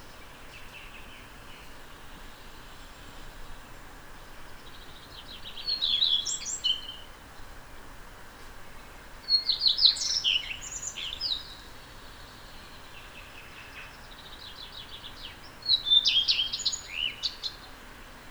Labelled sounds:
Common Redstart (Phoenicurus phoenicurus)
- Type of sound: song